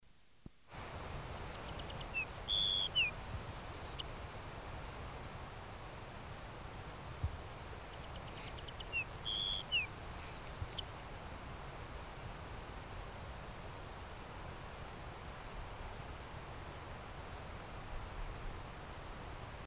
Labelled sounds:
Grass Wren (Cistothorus platensis)
- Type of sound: song
- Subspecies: tolimae
- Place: Finca Buenos Aires, vereda Cocora (Quebrada Cardenas), Quindio, Colombia
- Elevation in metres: 3700
- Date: 1998-11-23 08:13